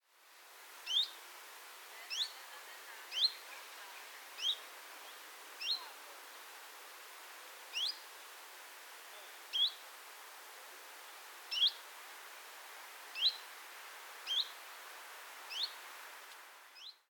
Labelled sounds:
Common Chiffchaff (Phylloscopus collybita)
- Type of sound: call
- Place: Tychy, Tychy, śląskie, Poland
- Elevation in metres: 260
- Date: 2019-09-08 11:05
- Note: City park, high pass filter 2200 Hz 6 dB, ZOOM H1n